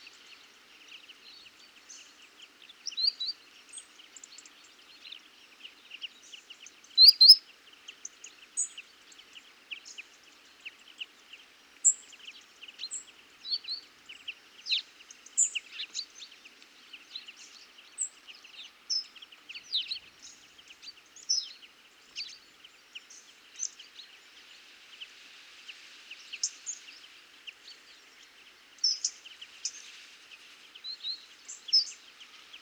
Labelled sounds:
Spotted Sandpiper (Actitis macularius)
- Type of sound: flight call
- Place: Arrondissement de Quimper (near Cléden-Cap-Sizun), Finistere, Brittany, France
- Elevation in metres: 40
- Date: 2023-10-30 08:30
- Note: Vagrant in migration